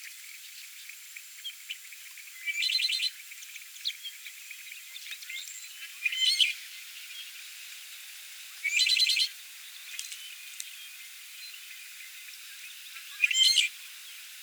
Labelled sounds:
Red-winged Blackbird (Agelaius phoeniceus)
- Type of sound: song
- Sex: male
- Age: juvenile
- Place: Privanzas Los Mochis Ahome, Sinaloa, Mexico
- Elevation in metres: 10
- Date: 2020-06-07 08:00